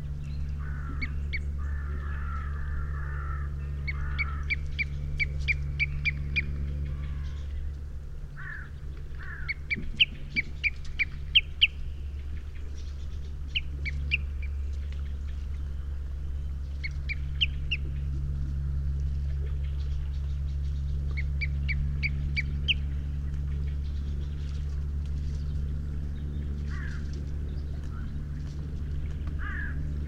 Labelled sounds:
Common Redshank (Tringa totanus)
- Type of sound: call